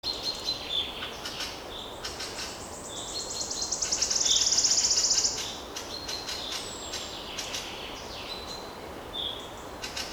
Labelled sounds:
Wood Warbler (Phylloscopus sibilatrix)
- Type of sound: song
- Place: Cheboksary, gorod Cheboksary, Chuvashia, Russian Federation
- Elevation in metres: 160
- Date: 2016-06-25 11:00